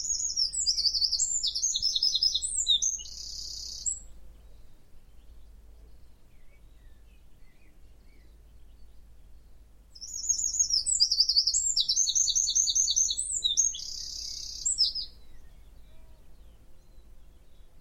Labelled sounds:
Eurasian Wren (Troglodytes troglodytes)
- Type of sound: song